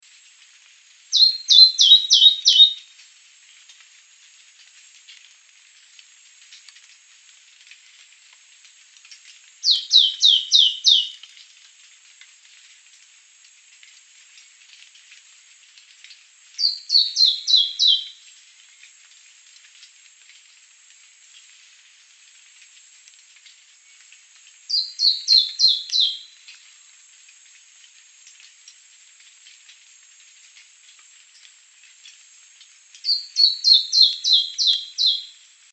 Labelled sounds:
Yellow-bellied Longbill (Toxorhamphus novaeguineae)
- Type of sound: song
- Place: Batanta Island, Indonesia
- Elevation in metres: 40
- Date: 2009-08-03